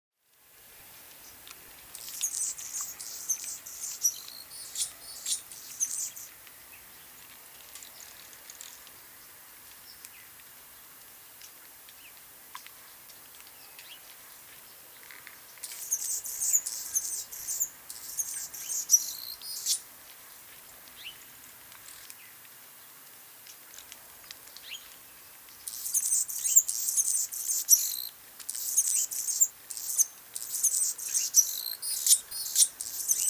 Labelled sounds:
Anna's Hummingbird (Calypte anna)
- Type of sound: song
- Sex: male
- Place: Fort Rosecrans National Cemetery, San Diego, California, United States
- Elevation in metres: 100
- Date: 2018-10-21 07:46